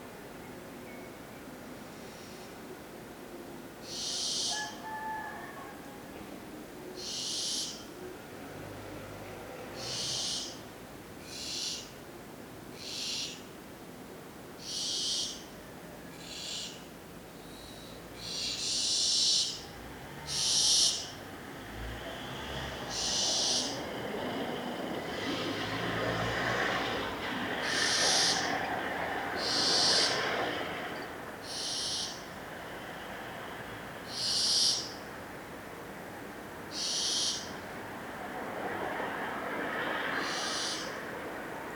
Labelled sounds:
Western Barn Owl (Tyto alba)